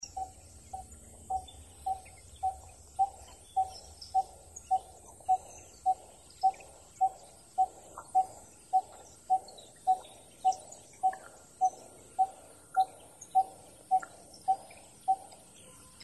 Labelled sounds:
Coppersmith Barbet (Psilopogon haemacephalus)
- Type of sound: call, song
- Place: Pale-Velsao, Goa, India
- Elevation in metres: 10
- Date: 2014-12-04 06:30